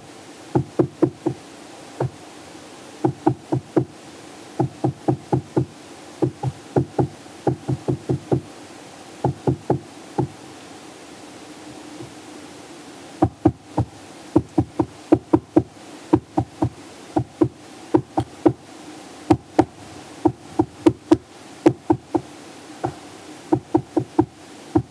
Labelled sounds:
Black Woodpecker (Dryocopus martius)
- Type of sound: drumming